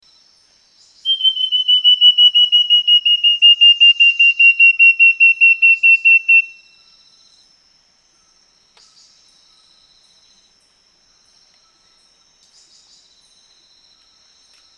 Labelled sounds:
Wing-banded Wren (Microcerculus bambla)
- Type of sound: song
- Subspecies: albigularis
- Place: Rio Bigal Biological Reserve, Orellana, Ecuador
- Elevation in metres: 950
- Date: 2013-01-09 14:30
- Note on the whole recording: song from a bird on the ground in tall primary foothill forest with a fairly open understory, in response to playback